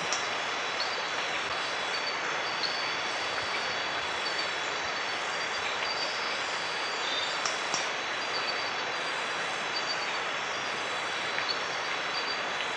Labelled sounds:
Black-capped Screech Owl (Megascops atricapilla)
- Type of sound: song